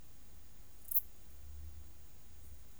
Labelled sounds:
Ortega's Saddle Bush-cricket (Lluciapomaresius ortegai)
- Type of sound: calling song
- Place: Cuenca, Sta. Maria del Val, n. Cuenca, Spain
- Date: 1984-08-27